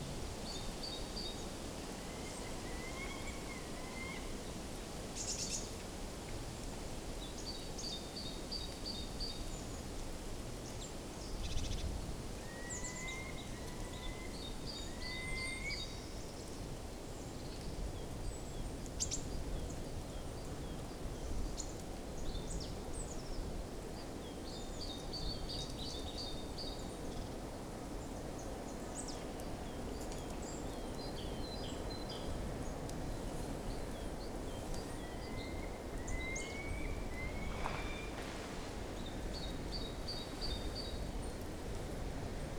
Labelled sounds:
Peregrine Falcon (Falco peregrinus)
- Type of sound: alarm call, flight call
- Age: adult
- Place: Stupava, Malacky, Bratislavský kraj, Slovakia
- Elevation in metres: 320
- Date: 2023-02-01 10:30
- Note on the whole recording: old quarry with high cliffs, beech forest around, cloudy, +4 degrees Celsius, breeze and low wind, high-passed